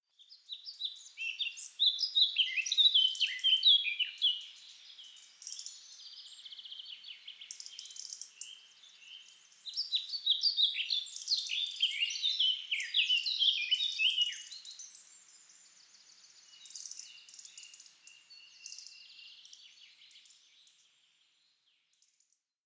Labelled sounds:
Eurasian Blackcap (Sylvia atricapilla)
- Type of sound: imitation
- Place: Emst, Epe, Gelderland, Netherlands
- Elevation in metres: 40
- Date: 2017-06-14 07:47